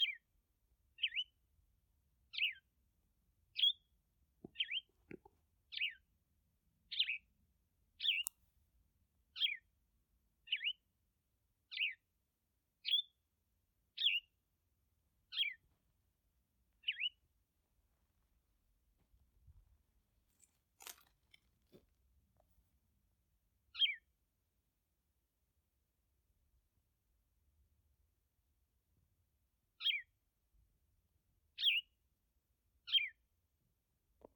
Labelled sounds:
Grey Vireo (Vireo vicinior)
- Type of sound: song
- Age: adult
- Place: Nye County, Nevada, United States
- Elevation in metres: 1900
- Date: 2019-06-12 05:00